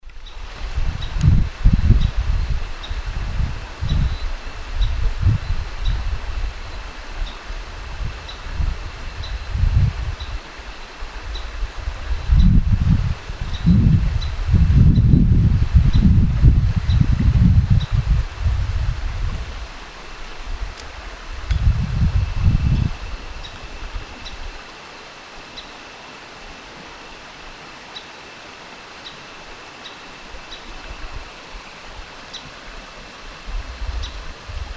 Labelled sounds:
Tinnmaurfugl (Cercomacra tyrannina)
- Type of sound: call
- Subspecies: crepera
- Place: Parque Nacional Patuca, Las Marías Abajo valley, Olancho, Honduras
- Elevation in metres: 240
- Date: 2014-04-16 12:00
- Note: A single note repeated frequently, reminiscent of a call note of Melospiza melodía (a North American emberizid species). Calling from young vegetation along the edge of a stream in a narrow valley with pastures and shifting milpas (small cornfields)